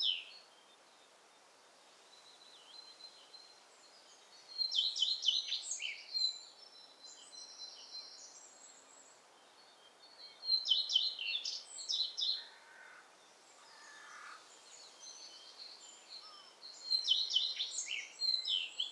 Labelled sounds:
Common Redstart (Phoenicurus phoenicurus)
- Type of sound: song